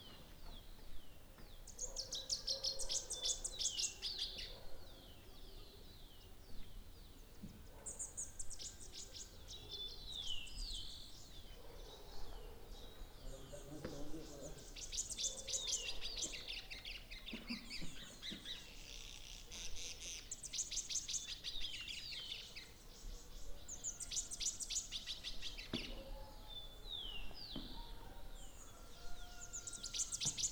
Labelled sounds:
Bright-rumped Yellow Finch (Sicalis uropigyalis)
- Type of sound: song